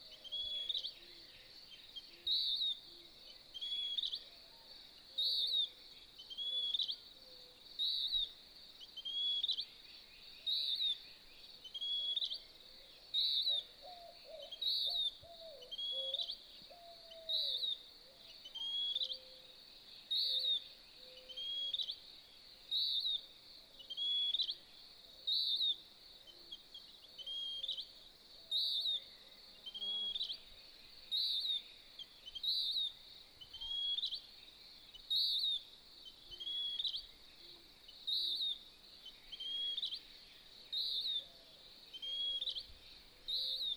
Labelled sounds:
Western Wood Pewee (Contopus sordidulus)
- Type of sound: dawn song